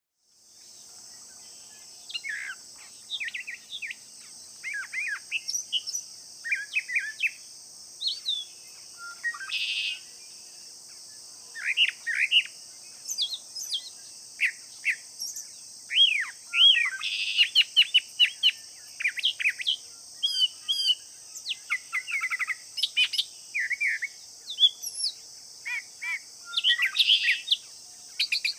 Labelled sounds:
Brown Thrasher (Toxostoma rufum)
- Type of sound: song
- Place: Savannah NWR, Jasper County, South Carolina, United States
- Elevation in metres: 0
- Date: 2015-07-06 08:05